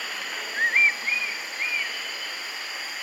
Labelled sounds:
Crested Serpent Eagle (Spilornis cheela)
- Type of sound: flight call
- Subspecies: malayensis
- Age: adult
- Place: Panti Bird Sanctuary, Johor, Malaysia
- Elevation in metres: 10
- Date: 2023-06-11 11:00